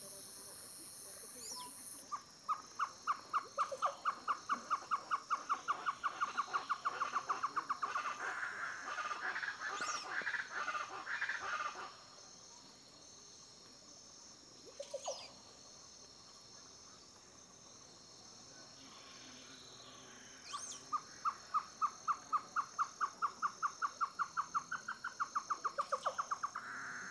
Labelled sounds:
Great Antshrike (Taraba major)
- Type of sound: song
- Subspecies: melanurus
- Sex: male
- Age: adult
- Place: San Jose de Payamino (near San José de Payamino), Cantón de Loreto, Orellana, Ecuador
- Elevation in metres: 320
- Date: 2023-08-29 07:00
- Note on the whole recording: one male singing ca. 5-10m up in young viney second-growth